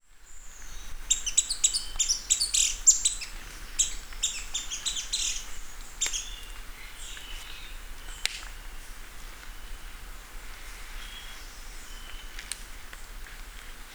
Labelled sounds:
Flavescent Flycatcher (Myiophobus flavicans)
- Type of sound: song
- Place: Napo: 'Cabañas San Isidro', 1-2 km SW Cosanga, Ecuador
- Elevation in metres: 2100
- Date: 2024-03-10 09:20